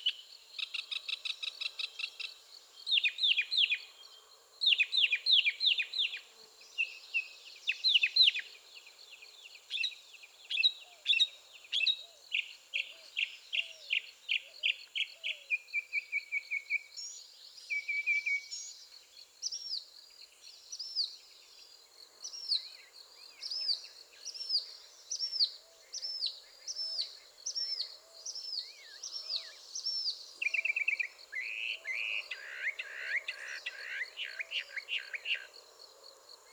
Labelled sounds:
Northern Mockingbird (Mimus polyglottos)